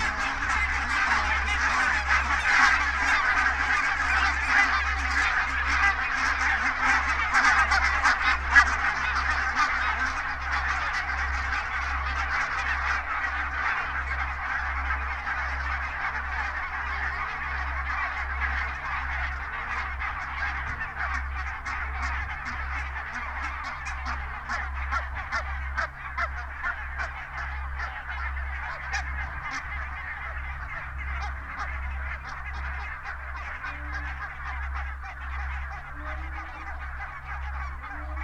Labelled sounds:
Barnacle Goose (Branta leucopsis)